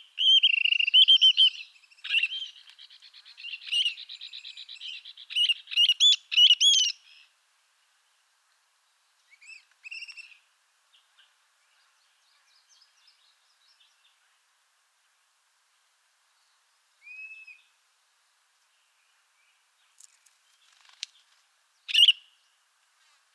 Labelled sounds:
Dusky-capped Flycatcher (Myiarchus tuberculifer)
- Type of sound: call